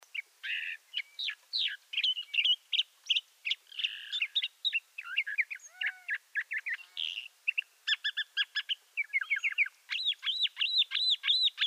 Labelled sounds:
Northern Mockingbird (Mimus polyglottos)
- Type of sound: song
- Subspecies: polyglottos
- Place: Papago Well, Cabeza Prieta NWR, United States
- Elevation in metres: 200
- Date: 2019-02-26 09:00